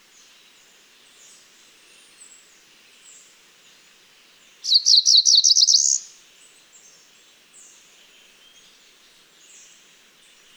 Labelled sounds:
Cerulean Warbler (Setophaga cerulea)
- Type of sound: song